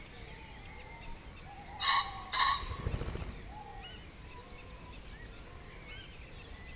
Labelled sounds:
Common Pheasant (Phasianus colchicus)
- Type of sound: call
- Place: Ryedale District (near Helperthorpe), North Yorkshire, England, United Kingdom
- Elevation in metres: 70
- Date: 2017-03-26 05:39
- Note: Pheasant calls ... not filtered ... open lavalier mics clipped to hedgerow ... edit from long unattended recording ... background noise